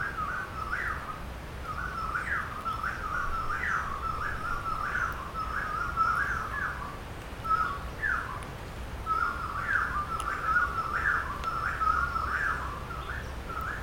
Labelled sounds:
Spotted Wood Quail (Odontophorus guttatus)
- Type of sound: song